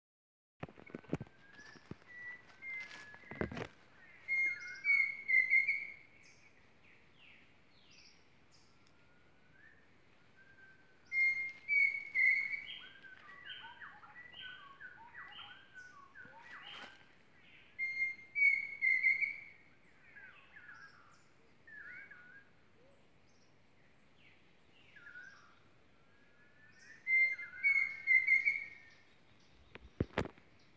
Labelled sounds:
Pheasant Cuckoo (Dromococcyx phasianellus)
- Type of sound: song
- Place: Mana Dulce, Tolima, Colombia
- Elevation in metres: 380
- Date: 2017-02-20 12:00